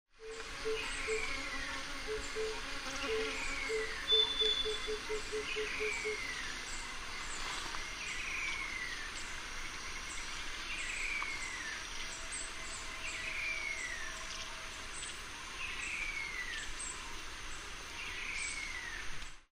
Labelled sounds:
Honeyguide Greenbul (Baeopogon indicator)